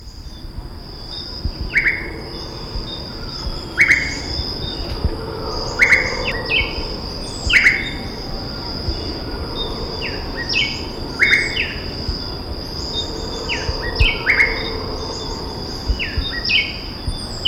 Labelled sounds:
Schwartz's Antthrush (Chamaeza turdina)
- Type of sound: call
- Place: Rancho Grande area, Aragua, Venezuela
- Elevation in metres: 1200
- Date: 1995-03-26 07:00
- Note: ID certainty 100%. (Archiv. tape 16 side B track 1 seq. B)